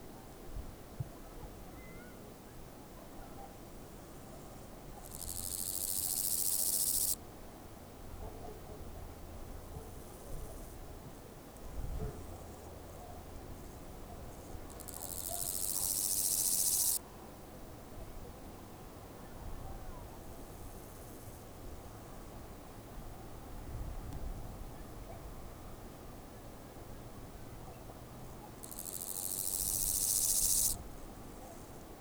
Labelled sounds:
Omocestus raymondi
- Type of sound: calling song